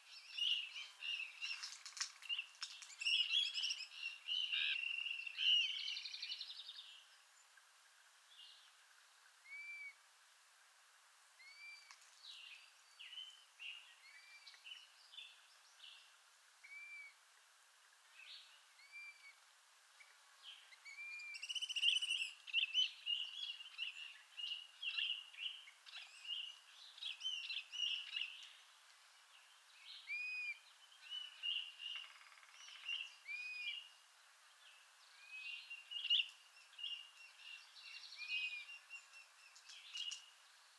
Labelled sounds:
Dusky-capped Flycatcher (Myiarchus tuberculifer)
- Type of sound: call